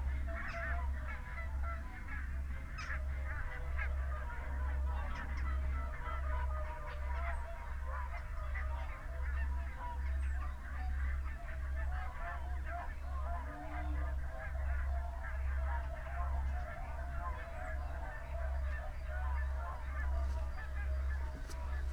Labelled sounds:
Barnacle Goose (Branta leucopsis)